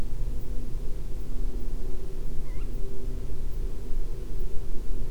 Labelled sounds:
Red Knot (Calidris canutus)
- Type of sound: nocturnal flight call
- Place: Minnertsga, Waadhoeke, Friesland, Netherlands
- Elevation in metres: 0
- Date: 2023-08-17 04:00